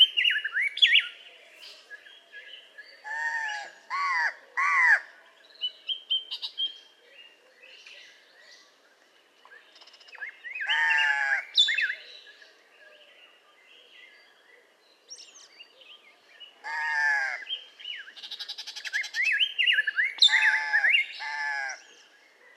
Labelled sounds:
Sinaloa Crow (Corvus sinaloae)
- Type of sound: call